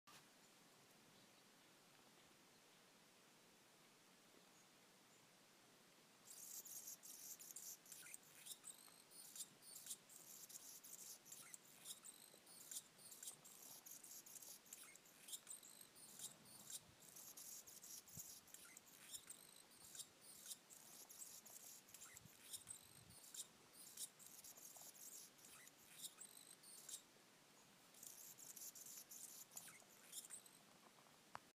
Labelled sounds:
Anna's Hummingbird (Calypte anna)
- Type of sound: call
- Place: Big Thicket, Portal, Cochise County, Arizona, United States
- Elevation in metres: 1400
- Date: 2015-11-29 09:00
- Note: Feisty immature male guarding his feeder